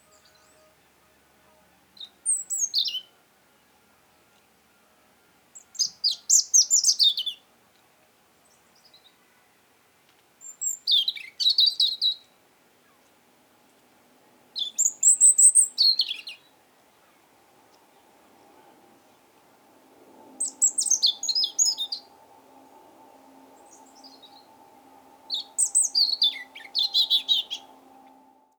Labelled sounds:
European Robin (Erithacus rubecula)